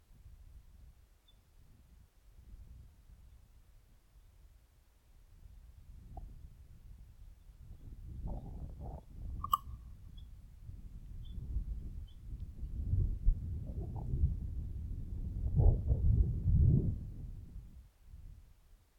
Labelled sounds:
Syrian Serin (Serinus syriacus)
- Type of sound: flight call